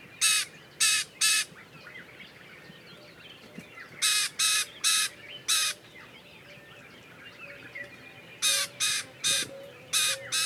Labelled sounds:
Rattling Cisticola (Cisticola chiniana)
- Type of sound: call